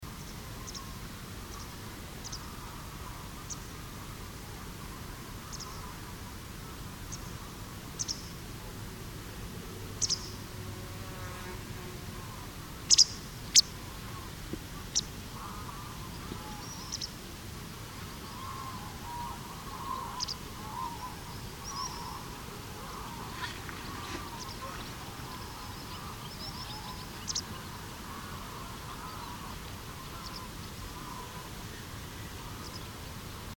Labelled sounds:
White Wagtail (Motacilla alba)
- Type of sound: flight call
- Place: Horns Båtvarv, Sweden
- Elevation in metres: 0
- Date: 2022-08-21 05:18